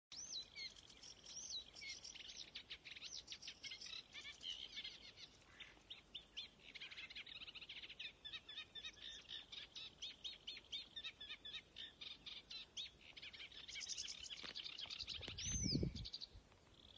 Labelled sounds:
Eurasian Reed Warbler (Acrocephalus scirpaceus)
- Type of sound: song
- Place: Strängnäs Municipality, Södermanlands län, Sweden
- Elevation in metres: 10
- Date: 2019-05-18 07:12